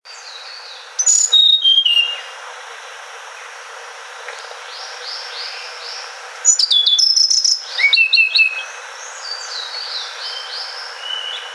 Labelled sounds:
Hainan Blue Flycatcher (Cyornis hainanus)
- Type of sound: song
- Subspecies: hainanus
- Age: adult
- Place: Phong Nha-Ke Bang National Park, Vietnam
- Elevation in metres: 130
- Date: 2023-03-08 08:45
- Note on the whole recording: Same as XC797879